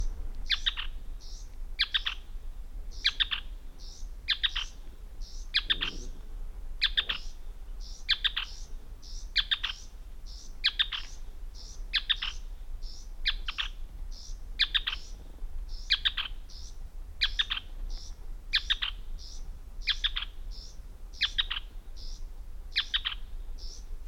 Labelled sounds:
Zimmer's Tapaculo (Scytalopus zimmeri)
- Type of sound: song
- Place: Padcaya (near Garrapatas), Aniceto Arce, Tarija Department, Bolivia
- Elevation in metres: 2800
- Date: 2021-07-04 14:10